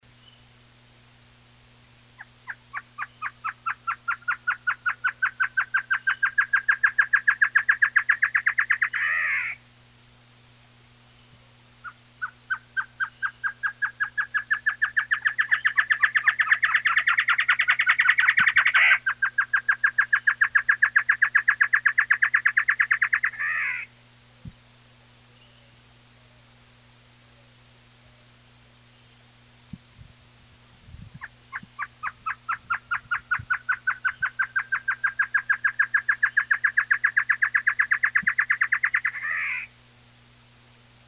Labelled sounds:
Great Antshrike (Taraba major)
- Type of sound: song
- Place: Auriflama, Brazil
- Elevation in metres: 000
- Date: 2007-04-13 08:00